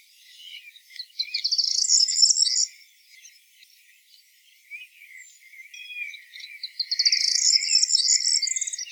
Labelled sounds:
Corn Bunting (Emberiza calandra)
- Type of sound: song
- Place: Zwevegem, West Flanders, Flanders, Belgium
- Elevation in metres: 30
- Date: 2014-04-05 08:00